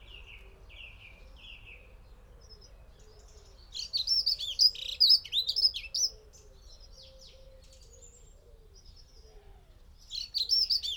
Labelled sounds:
Dunnock (Prunella modularis)